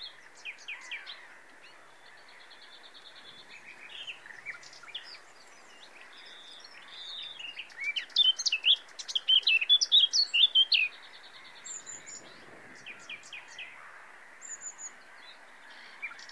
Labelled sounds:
Common Nightingale (Luscinia megarhynchos)
- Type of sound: song